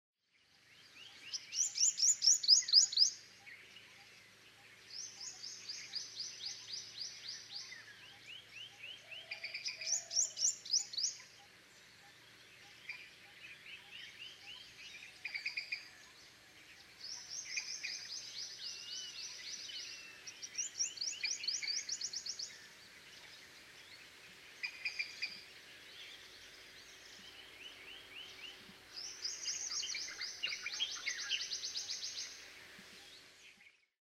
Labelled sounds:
Purple Sunbird (Cinnyris asiaticus)
- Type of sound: song
- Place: Udawalawa area, Sri Lanka
- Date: 2016-03-28 10:00